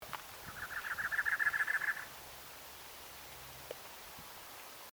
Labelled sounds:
Cactus Wren (Campylorhynchus brunneicapillus)
- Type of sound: song
- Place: Caliente, Lincoln County, Nevada, United States
- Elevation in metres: 1500
- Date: 2018-04-29 13:00